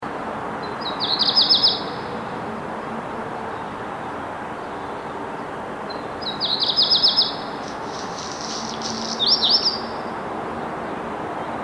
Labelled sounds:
Black Redstart (Phoenicurus ochruros)
- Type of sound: song
- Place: Esparreguera, Baix Llobregat, Catalunya, Spain
- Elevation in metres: 240
- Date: 2021-06-21 06:00
- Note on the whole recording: Noisy background, urban area. It sings perched on a TV aerial